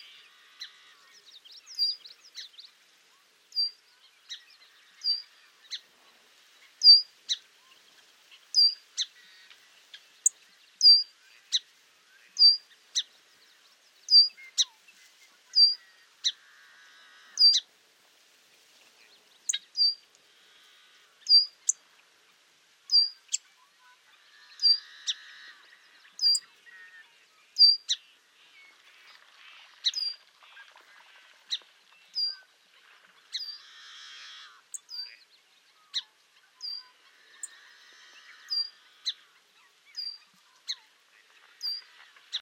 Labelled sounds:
Song Sparrow (Melospiza melodia)
- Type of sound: call